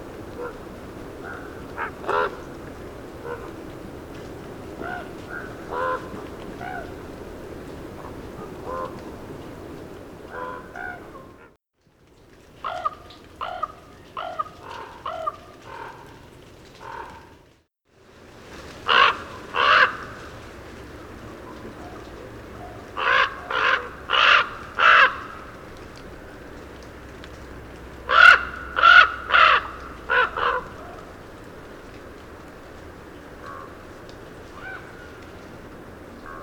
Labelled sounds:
Northern Raven (Corvus corax)
- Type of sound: call